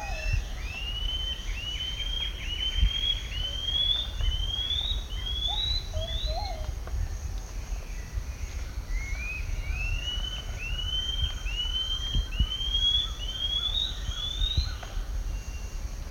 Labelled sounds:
Common Scale-backed Antbird (Willisornis poecilinotus)
- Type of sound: song